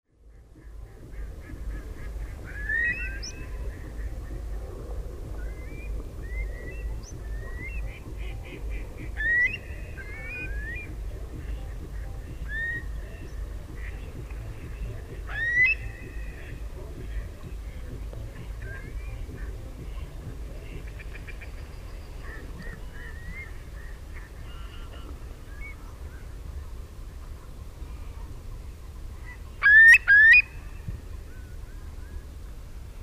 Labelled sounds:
Eurasian Curlew (Numenius arquata)
- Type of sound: flight call
- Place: Mirandola, Provincia di Modena, Emilia-Romagna, Italy
- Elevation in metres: 10
- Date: 2016-12-04 16:55